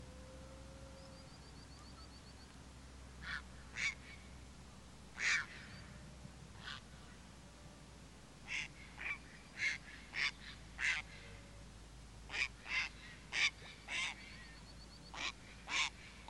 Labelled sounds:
Grey Heron (Ardea cinerea)
- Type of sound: nocturnal flight call
- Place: Barleycove, County Cork, Ireland
- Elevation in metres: 0
- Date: 2022-08-04 02:00